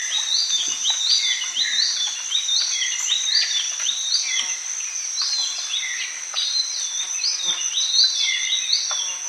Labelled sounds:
Tropical Gnatcatcher (Polioptila plumbea)
- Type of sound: song
- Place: Montsinéry-Tonnegrande, Rivière des Cascades, French Guiana
- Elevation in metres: 10
- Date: 2018-12-16 10:00